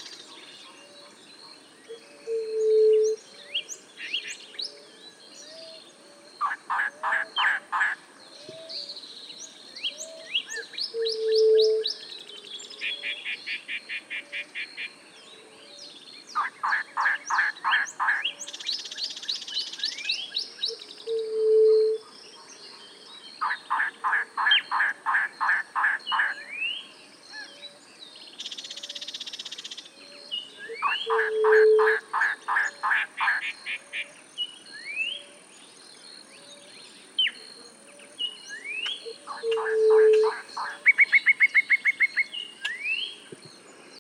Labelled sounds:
White-tipped Dove (Leptotila verreauxi)
- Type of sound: song